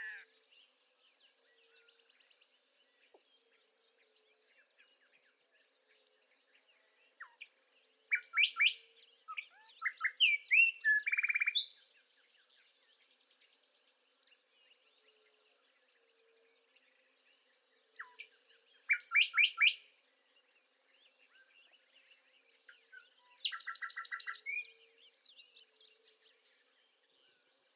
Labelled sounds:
Sinaloa Wren (Thryophilus sinaloa)
- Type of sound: song